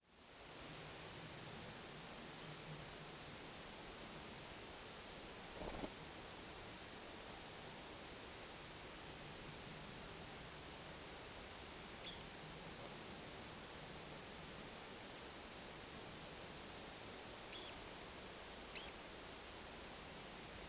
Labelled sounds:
Tree Pipit (Anthus trivialis)
- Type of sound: flight call
- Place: Meltham, West Yorkshire, England, United Kingdom
- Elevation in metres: 400
- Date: 2023-08-08 09:58
- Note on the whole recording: Flight calls of a migrant, recorded passively